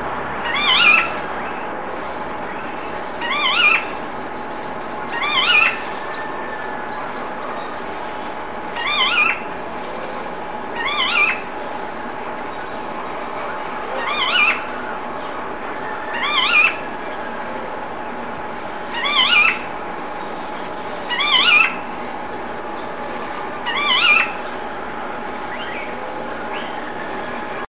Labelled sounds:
Spectacled Thrush (Turdus nudigenis)
- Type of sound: call